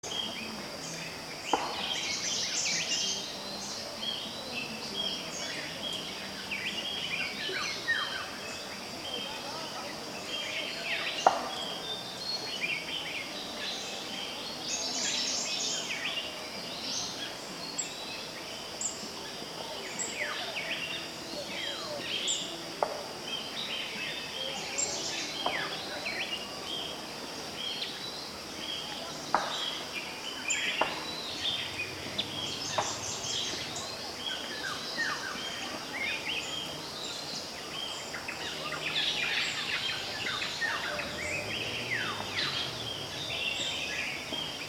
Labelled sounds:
Greenish Warbler (Phylloscopus trochiloides)
- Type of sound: call, song
- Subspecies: obscuratus
- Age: juvenile
- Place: Tatkon, Yamethin, Naypyidaw Union Territory, Myanmar
- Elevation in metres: 750
- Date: 2015-10-19 08:30